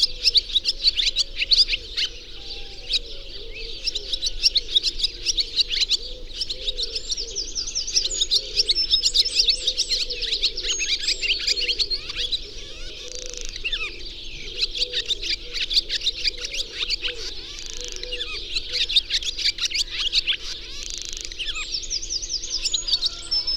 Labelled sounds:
Barn Swallow (Hirundo rustica)
- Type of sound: song